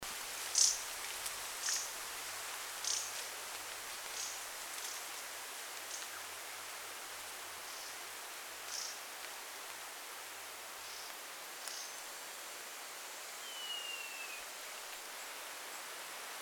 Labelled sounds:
Red-tailed Ant Thrush (Neocossyphus rufus)
- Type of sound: call, song
- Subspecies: rufus
- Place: Arabuko-Sokoke Forest, Kenya
- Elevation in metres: 60
- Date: 2018-12-04 11:10